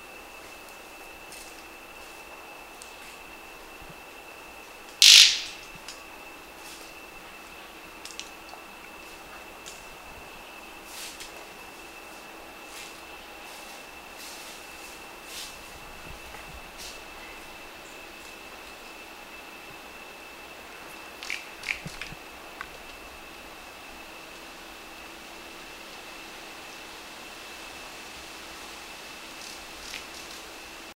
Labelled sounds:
White-collared Manakin (Manacus candei)
- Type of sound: call, song
- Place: Tikal National Park, Peten, Guatemala
- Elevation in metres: 240
- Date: 2013-03-10 15:00
- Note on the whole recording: Part of this recording was played back. Several cuts pasted together from one bird